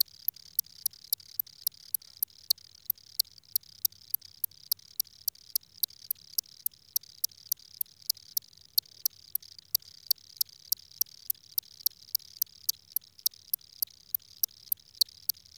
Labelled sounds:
Field Cricket (Gryllus campestris)
- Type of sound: courtship song